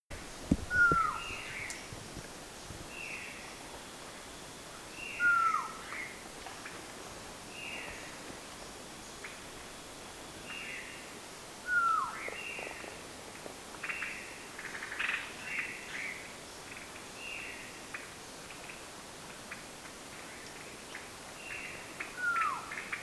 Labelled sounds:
Bar-tailed Trogon (Apaloderma vittatum)
- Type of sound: call
- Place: Dibililo camp, Mafwemiro forest, Mpwapwa, Dodoma Region, Tanzania
- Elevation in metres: 1972
- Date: 2019-06-08 18:17